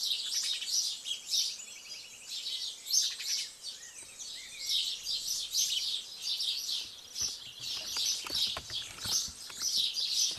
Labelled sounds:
House Sparrow (Passer domesticus)